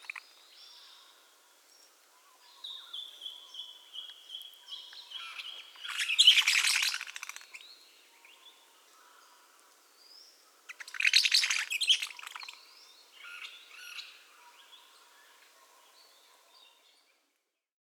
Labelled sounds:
Red-rumped Parrot (Psephotus haematonotus)
- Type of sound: song